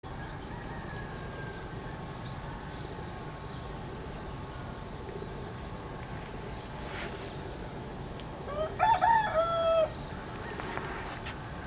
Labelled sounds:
Common Kingfisher (Alcedo atthis)
- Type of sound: flight call
- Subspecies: bengalensis
- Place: Tatkon, Yamethin, Naypyidaw Union Territory, Myanmar
- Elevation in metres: 440
- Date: 2015-10-29 08:00